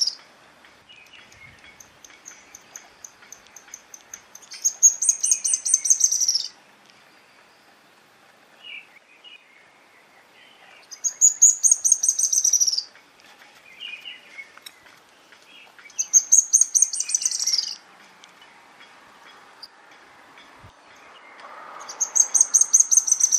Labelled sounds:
Grey-headed Spinetail (Cranioleuca semicinerea)